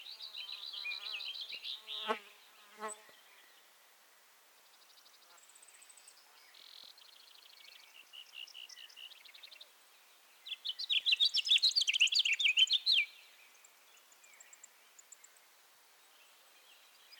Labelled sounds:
Brewer's Sparrow (Spizella breweri)
- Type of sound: song